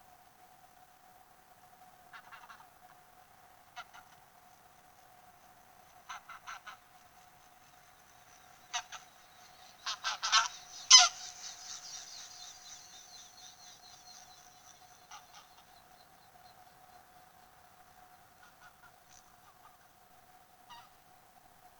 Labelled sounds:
Greylag Goose (Anser anser)
- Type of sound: flight call
- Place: Tacumshin Lake (East End), County Wexford, Ireland
- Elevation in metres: 0
- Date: 2023-12-03 23:30